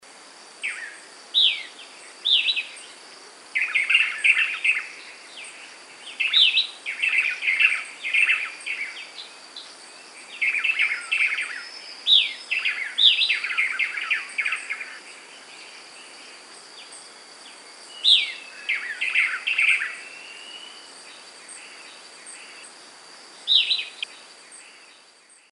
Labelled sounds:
Euler's Flycatcher (Lathrotriccus euleri)
- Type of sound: song
- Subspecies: euleri
- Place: Ubatuba, SP. Corcovado, Brazil
- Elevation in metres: 40
- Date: 1994-11-26 07:10